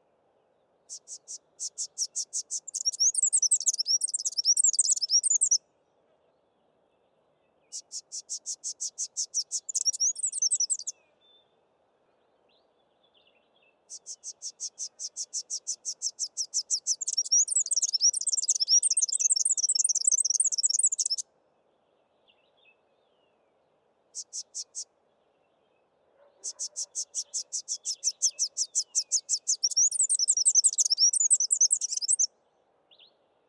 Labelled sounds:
Southern Double-collared Sunbird (Cinnyris chalybeus)
- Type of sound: song